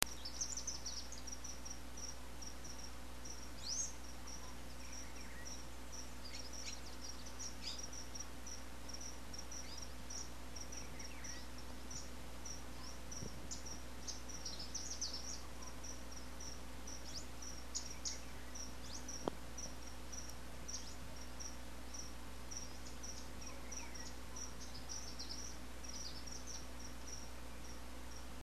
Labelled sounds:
Sick's Swift (Chaetura meridionalis)
- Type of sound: call
- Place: Praia do Gamela, Sirinhaém, Pernambuco, Brazil
- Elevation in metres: 0
- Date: 2009-11-14 15:55